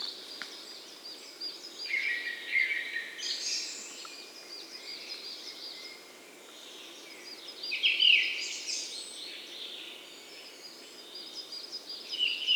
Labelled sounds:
Song Thrush (Turdus philomelos)
- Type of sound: song
- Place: Road to Teplie Ozera, Irkutsk Oblast, Russian Federation
- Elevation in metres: 480
- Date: 2019-06-20 05:00